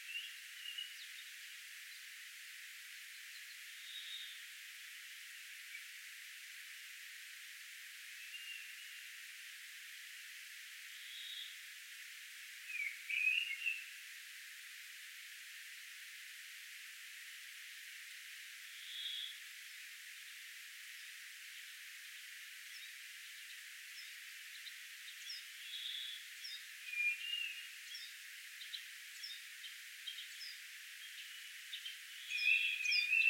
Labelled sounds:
Mistle Thrush (Turdus viscivorus)
- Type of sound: song